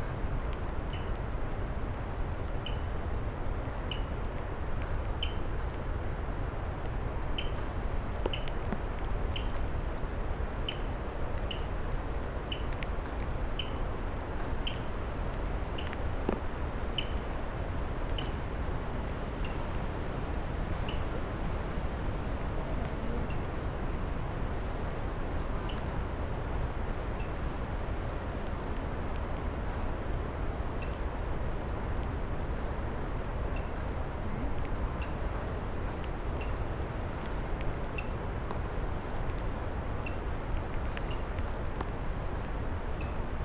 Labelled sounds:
Black-backed Woodpecker (Picoides arcticus)